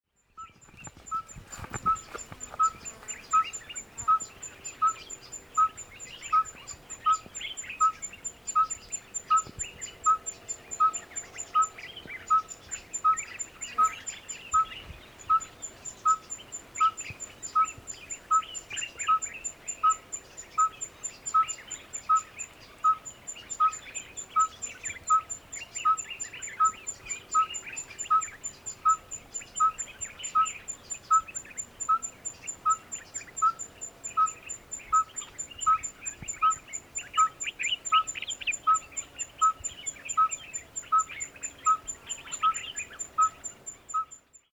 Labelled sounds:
Yellow-fronted Tinkerbird (Pogoniulus chrysoconus)
- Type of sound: song
- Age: adult
- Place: Samia Hills south, Busia County, Kenya
- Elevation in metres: 1300
- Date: 2020-03-03 09:00